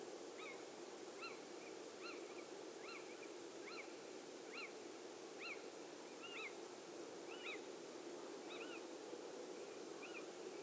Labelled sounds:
Little Owl (Athene noctua)
- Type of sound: call
- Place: Orp-Jauche, Brabant Wallon, Wallonie, Belgium
- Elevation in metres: 100
- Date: 2021-08-24 23:56